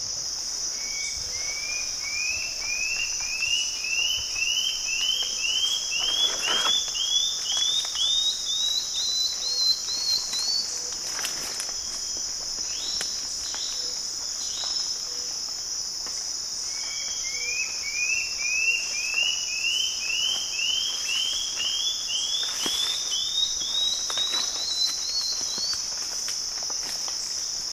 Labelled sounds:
Common Scale-backed Antbird (Willisornis poecilinotus)
- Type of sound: song
- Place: Tahuayo Lodge, Loreto, Peru
- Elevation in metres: 370